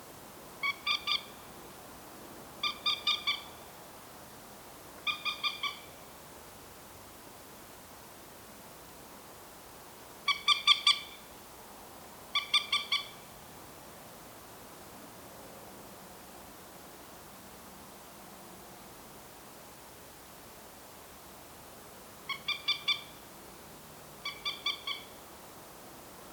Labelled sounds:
Common Moorhen (Gallinula chloropus)
- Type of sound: nocturnal flight call
- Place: Amersfoort, Amersfoort, Utrecht, Netherlands
- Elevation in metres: 30
- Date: 2020-03-17 20:27
- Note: heard on night recording in the garden